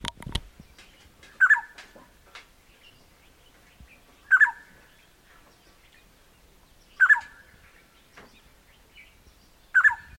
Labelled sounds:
Rusty-cheeked Scimitar Babbler (Erythrogenys erythrogenys)
- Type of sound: call
- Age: adult
- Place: latpanchar, Darjeeling, West Bengal, India
- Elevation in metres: 1300
- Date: 2020-03-18 07:00